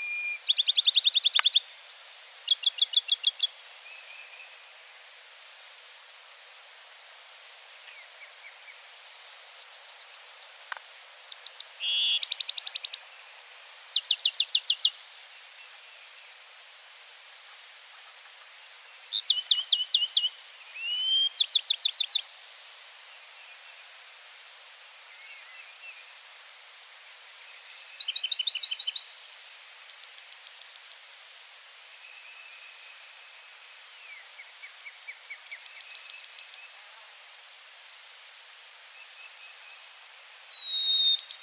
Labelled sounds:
Bachman's Sparrow (Peucaea aestivalis)
- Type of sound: song